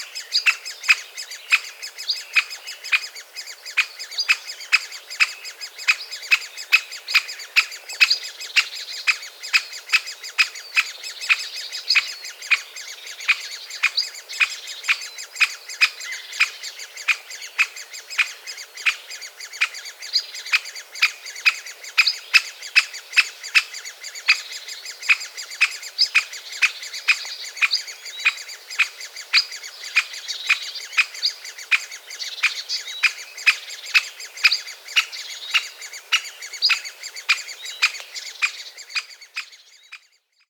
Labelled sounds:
Great Spotted Woodpecker (Dendrocopos major)